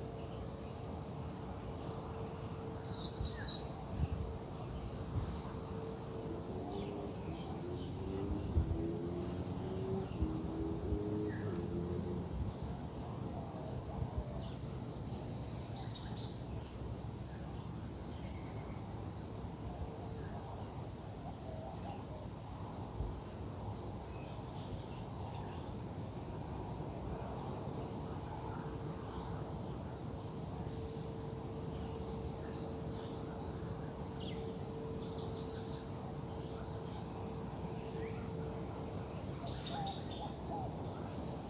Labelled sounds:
Red-headed Myzomela (Myzomela erythrocephala)
- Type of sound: call
- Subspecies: erythrocephala
- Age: adult
- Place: Nightcliff, Darwin Municipality, Northern Territory, Australia
- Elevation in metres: 10
- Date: 2021-09-05 07:45
- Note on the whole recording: contact call from individual foraging; a second bird calls once at 0:47